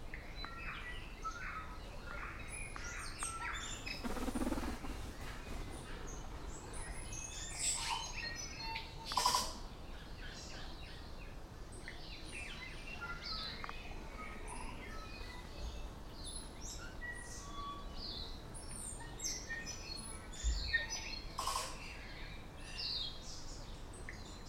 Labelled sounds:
Tui (Prosthemadera novaeseelandiae)
- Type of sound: song